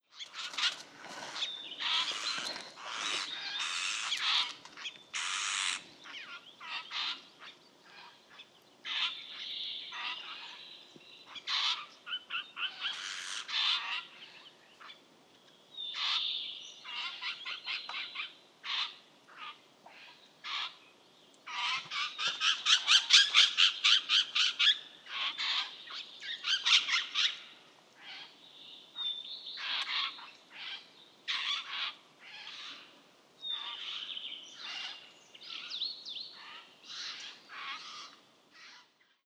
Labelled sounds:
Siberian Jay (Perisoreus infaustus)
- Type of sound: begging call, call
- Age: adult, juvenile
- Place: Styggrubba, Vilhelmina Municipality, Västerbottens län, Sweden
- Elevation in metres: 550
- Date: 2022-06-09 12:30
- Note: Family group of five transiting in open-canopied old-growth pine-dominated forest